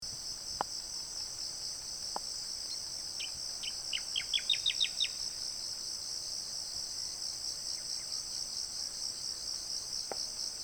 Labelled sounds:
Striated Grassbird (Megalurus palustris)
- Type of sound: song
- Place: Mindanao; Zamboanga, Cabo Negro, Philippines
- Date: 2009-12-11
- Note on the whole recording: Previously published on AVoCet as AV8086. Certainty: 100%. ID determined by: seen. GPS: estimate